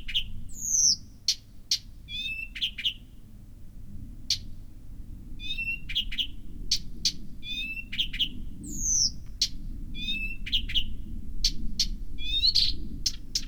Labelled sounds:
Blyth's Reed Warbler (Acrocephalus dumetorum)